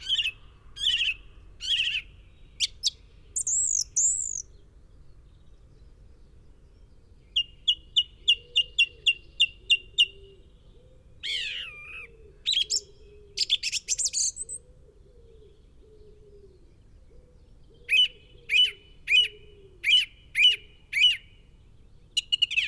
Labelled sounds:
Song Thrush (Turdus philomelos)
- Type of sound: song
- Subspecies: clarkei
- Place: Ryedale District (near Helperthorpe), North Yorkshire, England, United Kingdom
- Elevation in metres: 80
- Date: 2023-03-07 05:44